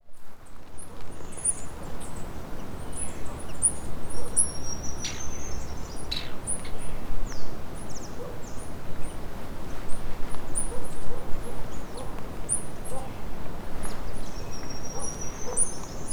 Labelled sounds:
Blue-and-black Tanager (Tangara vassorii)
- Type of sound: call
- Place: Reserva San Rafael, Vereda La Aguadita, Fusafasugá, Cundinamarca, Colombia
- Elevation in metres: 2000
- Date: 2015-05-09 13:34
- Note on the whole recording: Distance: 20 m to mic. ID accurancy: 100%. Habitat: Secondary montane forest. Code: 150509_2400A. TASCAM DR 100 MKII with internal mic